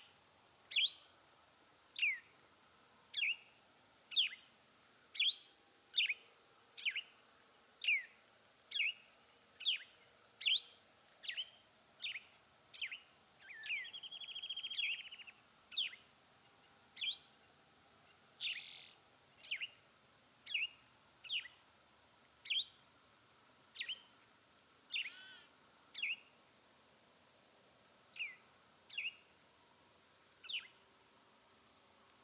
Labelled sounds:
Grey Vireo (Vireo vicinior)